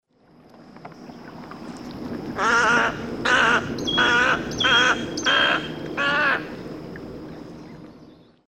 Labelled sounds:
Tricolored Heron (Egretta tricolor)
- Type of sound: call
- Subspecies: ruficollis
- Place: Manabí: La Segua marsh (Chone lakes), Ecuador
- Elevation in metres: 20
- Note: Moore et al. 2013: Bird Sounds of Ecuador DVD During short flight